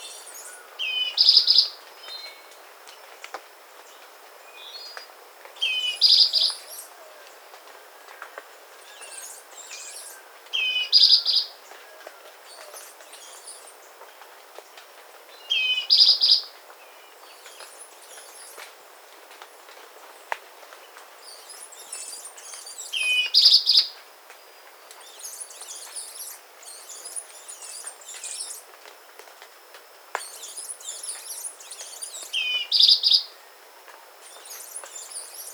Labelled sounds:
Orange-bellied Euphonia (Euphonia xanthogaster)
- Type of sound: call
- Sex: male
- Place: Mashpi Road, Pichincha, Ecuador
- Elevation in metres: 1400
- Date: 2017-09-25 14:30
- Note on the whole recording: two males, calling/singing, the high pitched scratchy notes are from an immature male, the other classic calls from an adult male